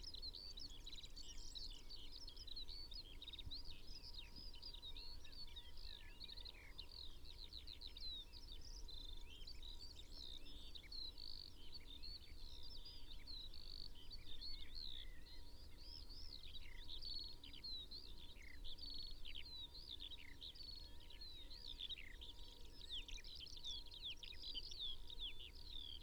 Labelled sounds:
Eurasian Skylark (Alauda arvensis)
- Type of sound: song